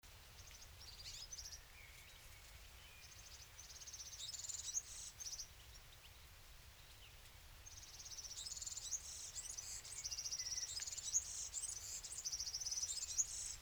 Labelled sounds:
European Serin (Serinus serinus)
- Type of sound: song
- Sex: male
- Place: laguna del rincón, córdoba, andalucía, Spain
- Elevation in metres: 340
- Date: 2018-04-08